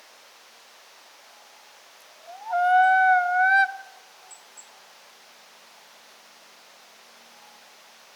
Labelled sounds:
Common Loon (Gavia immer)
- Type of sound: song
- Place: Groß-Gerau (near Riedstadt), Darmstadt, Hessen, Germany
- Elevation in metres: 90
- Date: 2019-12-29 15:00